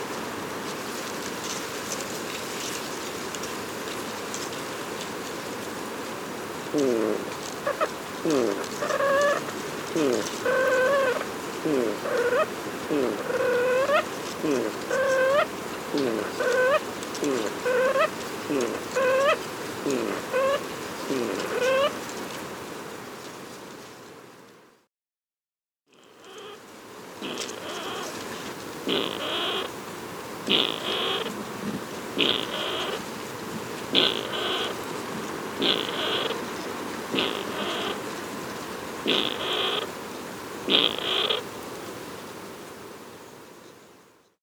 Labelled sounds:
Lewin's Rail (Lewinia pectoralis)
- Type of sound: call